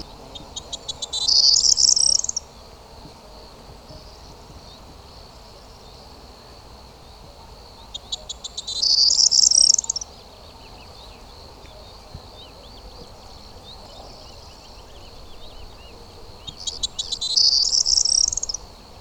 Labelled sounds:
Corn Bunting (Emberiza calandra)
- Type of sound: song